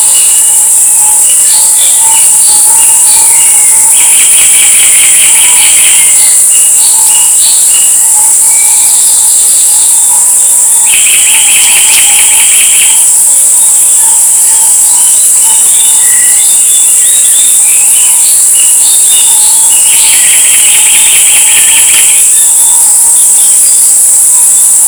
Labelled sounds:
Himalayan Cutia (Cutia nipalensis)
- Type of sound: call
- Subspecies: melanchima
- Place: San Ju, Doi Lang, Fang, Chiangmai, Thailand
- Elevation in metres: 1700
- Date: 2024-03-03 07:00